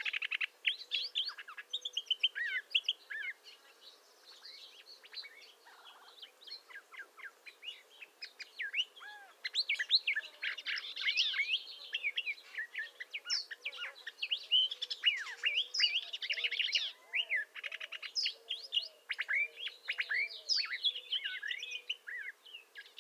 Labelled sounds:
Curve-billed Thrasher (Toxostoma curvirostre)